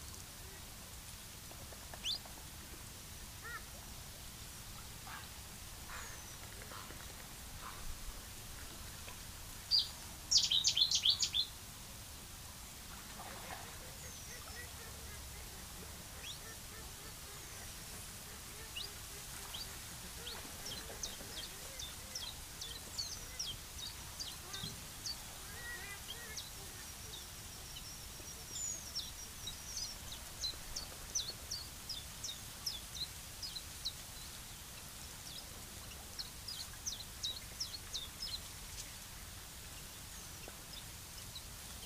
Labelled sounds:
Common Chiffchaff (Phylloscopus collybita)